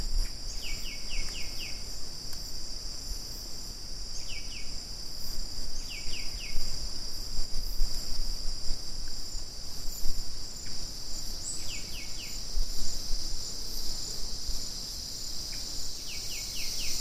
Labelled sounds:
Northern Golden Bulbul (Hypsipetes longirostris)
- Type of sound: song
- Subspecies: chloris
- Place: East Morotai, Morotai Island, North Maluku, Indonesia
- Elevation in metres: 530
- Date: 2014-07-05 13:07